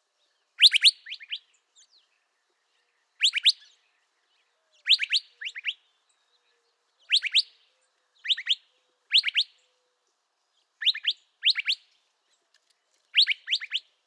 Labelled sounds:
Curve-billed Thrasher (Toxostoma curvirostre)
- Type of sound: alarm call